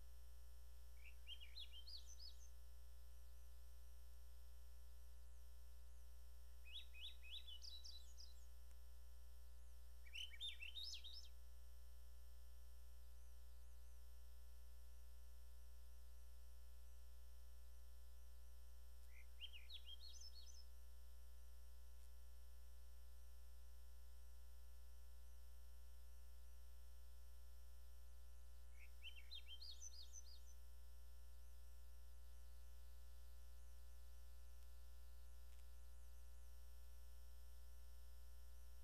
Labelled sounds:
Swainson's Thrush (Catharus ustulatus)
- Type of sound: song